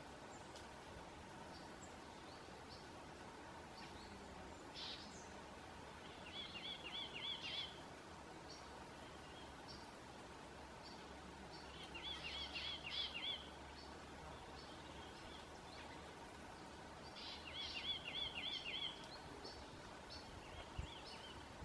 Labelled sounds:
Algerian Nuthatch (Sitta ledanti)